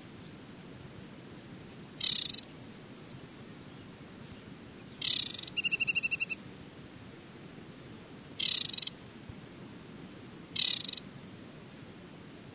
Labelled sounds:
Aquatic Warbler (Acrocephalus paludicola)
- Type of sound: song